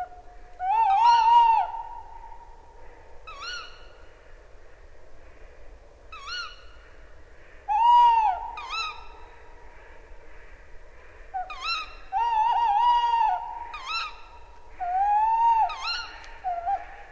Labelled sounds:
Tawny Owl (Strix aluco)